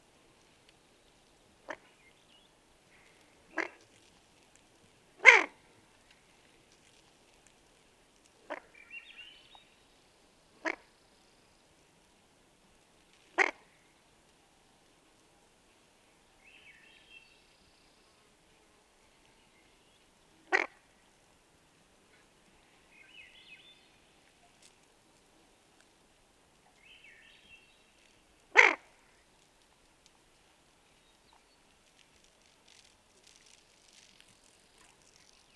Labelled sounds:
Barrow's Goldeneye (Bucephala islandica)
- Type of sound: call